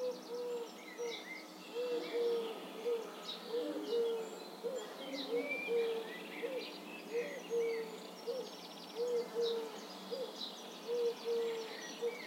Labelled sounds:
Eurasian Collared Dove (Streptopelia decaocto)